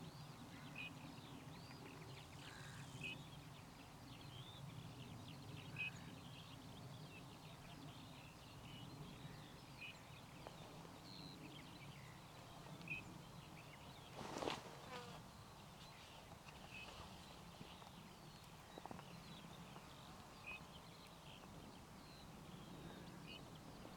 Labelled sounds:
Iberian Grey Shrike (Lanius meridionalis)
- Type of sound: call
- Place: Réserve Naturelle des Coussouls de Crau, Saint Martin de Crau, Provence, France
- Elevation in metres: 20
- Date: 2023-04-29 12:00